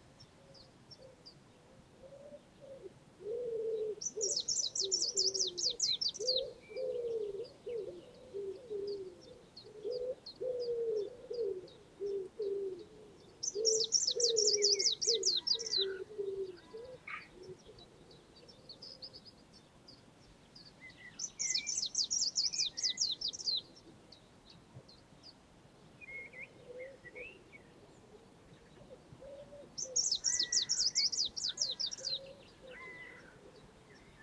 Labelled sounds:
Greenish Warbler (Phylloscopus trochiloides)
- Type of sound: song